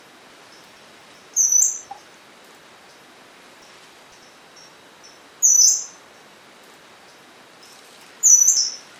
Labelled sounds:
Ochre-lored Flatbill (Tolmomyias flaviventris)
- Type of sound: song
- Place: Porto Franco, Maranhão Ecopousada Brasil, Brazil
- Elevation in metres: 280
- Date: 2019-07-13 16:35